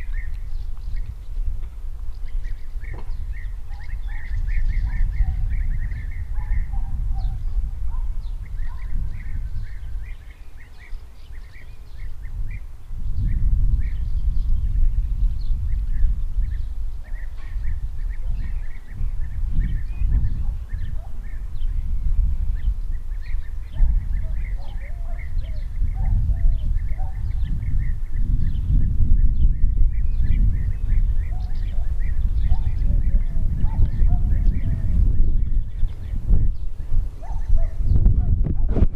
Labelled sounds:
European Bee-eater (Merops apiaster)
- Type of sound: flight call